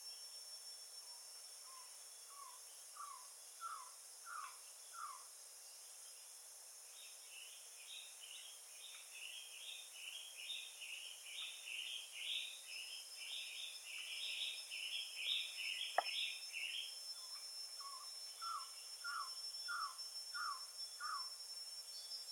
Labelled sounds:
Red-naped Trogon (Harpactes kasumba)
- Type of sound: song
- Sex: male
- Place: SAFE project, Sabah, Borneo, Malaysia
- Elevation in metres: 312
- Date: 2019-08-23 08:54
- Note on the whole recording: Sound recorded in a Virgin Jungle Reserve